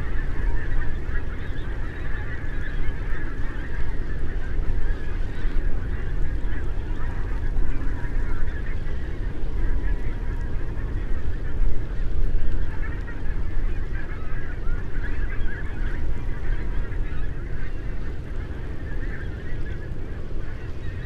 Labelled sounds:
Pink-footed Goose (Anser brachyrhynchus)